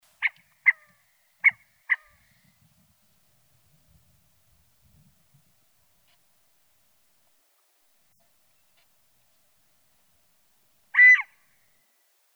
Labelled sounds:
Scaled Quail (Callipepla squamata)
- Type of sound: song
- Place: Willcox, Cochise Co., Arizona, United States
- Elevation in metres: 1300
- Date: 2013-05-14 17:00